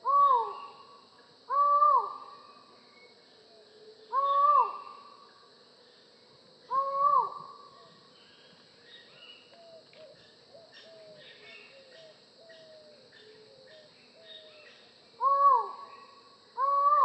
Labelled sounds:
Collared Forest Falcon (Micrastur semitorquatus)
- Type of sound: call